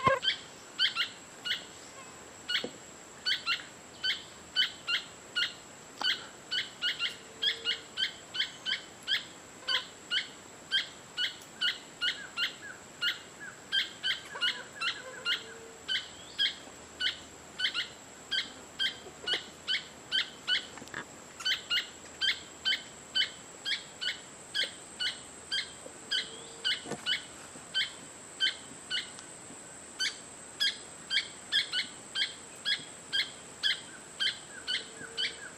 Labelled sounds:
Rusty-backed Spinetail (Cranioleuca vulpina)